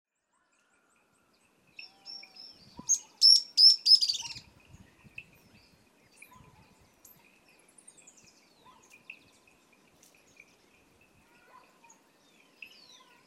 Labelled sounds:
Line-cheeked Spinetail (Cranioleuca antisiensis)
- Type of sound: song
- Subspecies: antisiensis
- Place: Lagunas de Manú, Saraguro, Loja, Ecuador
- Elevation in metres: 3400
- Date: 2013-11-06 08:30